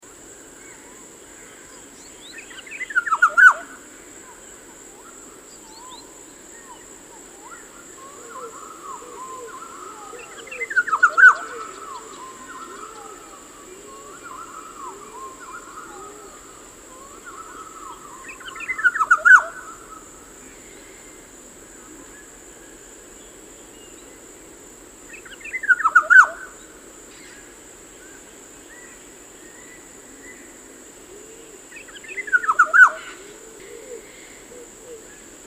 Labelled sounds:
Brown Oriole (Oriolus szalayi)
- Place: Batanta Island, Papua Barat, Indonesia
- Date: 2009-07-24